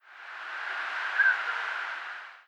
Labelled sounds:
Black-crowned Night Heron (Nycticorax nycticorax)
- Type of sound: flight call
- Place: Tychy Hetmańska (near Tychy), Tychy, śląskie, Poland
- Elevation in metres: 260
- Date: 2019-07-10 00:46